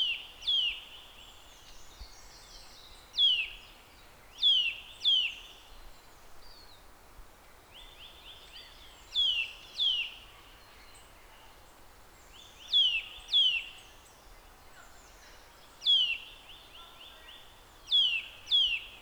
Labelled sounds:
Eurasian Nuthatch (Sitta europaea)
- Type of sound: song